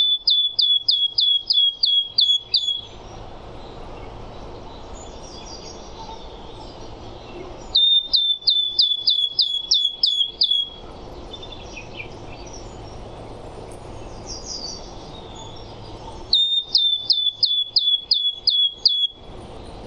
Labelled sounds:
Wood Warbler (Phylloscopus sibilatrix)
- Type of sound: song